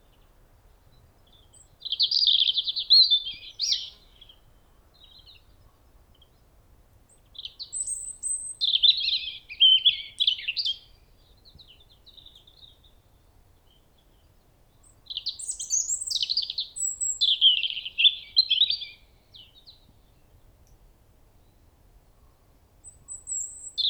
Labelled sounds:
European Robin (Erithacus rubecula)
- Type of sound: song
- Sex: male
- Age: adult
- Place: Vallentunasjön, Täby, Stockholms län, Sweden
- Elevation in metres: 20
- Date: 2023-04-20 11:00